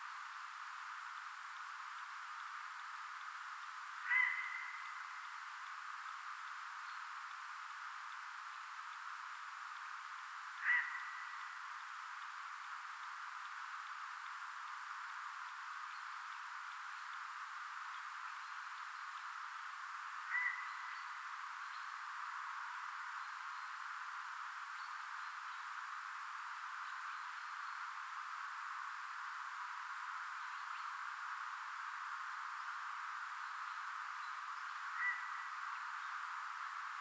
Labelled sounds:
Grey Heron (Ardea cinerea)
- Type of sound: flight call